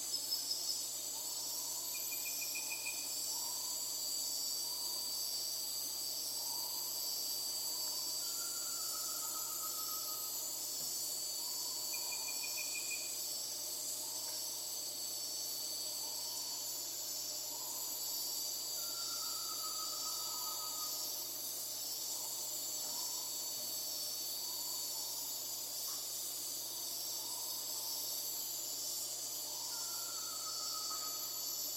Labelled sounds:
Amazonian Pygmy Owl (Glaucidium hardyi)
- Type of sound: song